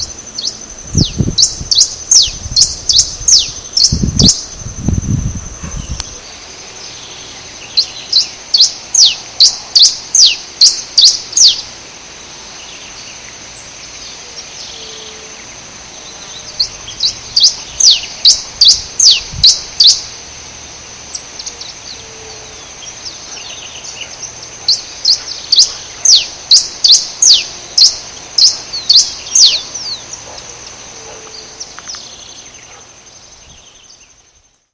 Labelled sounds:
Black-and-rufous Warbling Finch (Poospiza nigrorufa)
- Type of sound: song